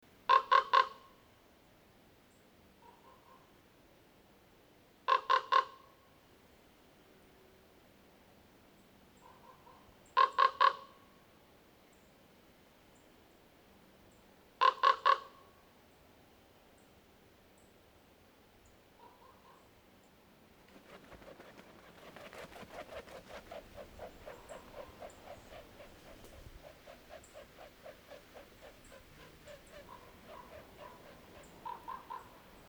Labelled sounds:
Northern Raven (Corvus corax)
- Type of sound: call
- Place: Furnes, Hosbjor, county of Hedmark, Norway
- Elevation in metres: 560
- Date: 2012-09-27